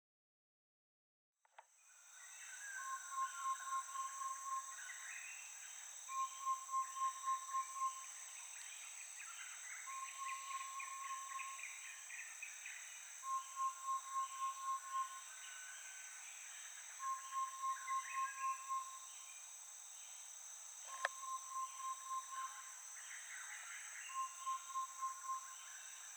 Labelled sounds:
White-spotted Flufftail (Sarothrura pulchra)
- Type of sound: song
- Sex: male
- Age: adult
- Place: Chinko Nature Reserve, Rafai, Mbomou, Central African Republic
- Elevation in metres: 700
- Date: 2021-08-15 16:00
- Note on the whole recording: highpass filter, fade in and fade out effects used